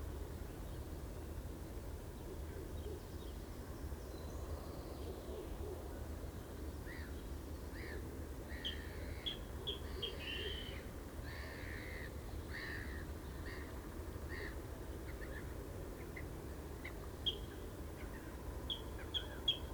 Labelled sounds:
Water Rail (Rallus aquaticus)